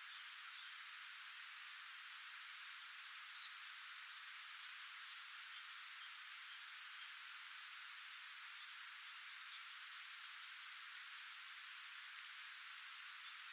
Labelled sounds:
Goldcrest (Regulus regulus)